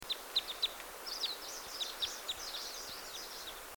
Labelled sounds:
Red Crossbill (Loxia curvirostra)
- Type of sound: call
- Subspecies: tianschanica
- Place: Below Bolshoye Almatinskoye Ozero, Ile Alatau State National Park, Kazakhstan
- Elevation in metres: 2474
- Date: 2008-07-08 12:00